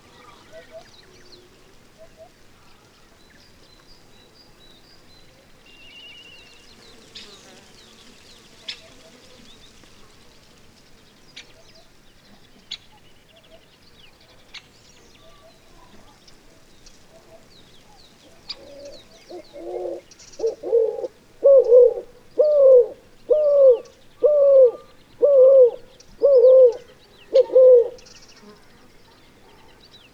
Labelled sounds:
Yellow-eyed Pigeon (Columba eversmanni)